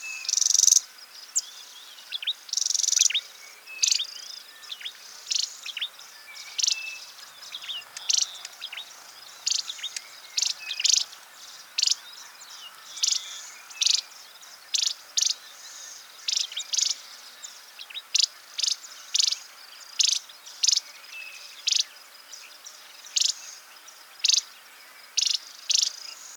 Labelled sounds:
Winding Cisticola (Cisticola marginatus)
- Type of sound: song